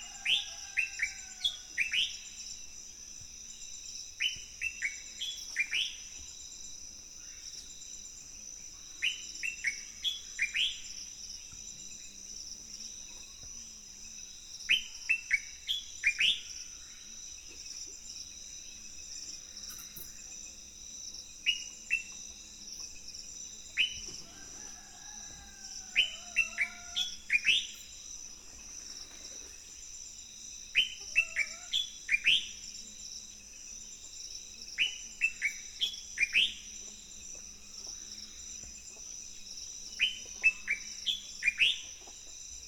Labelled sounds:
Common Bulbul (Pycnonotus barbatus)
- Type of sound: song